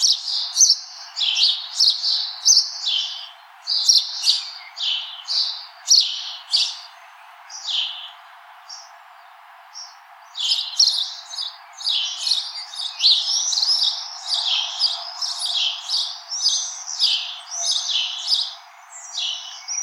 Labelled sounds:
House Sparrow (Passer domesticus)
- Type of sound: call